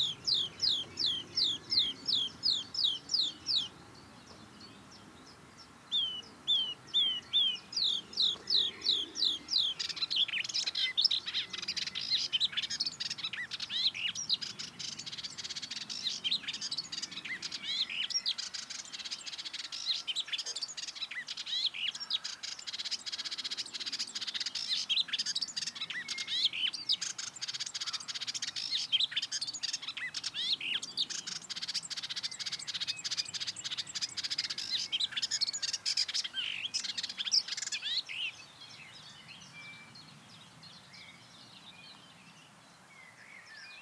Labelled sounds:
Melodious Warbler (Hippolais polyglotta)
- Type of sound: song